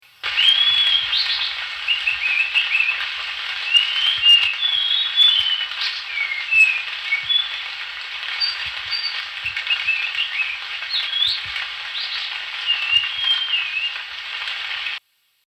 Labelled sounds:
White-tailed Flycatcher (Cyornis concretus)
- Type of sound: song
- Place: Cuc Phuong, Vietnam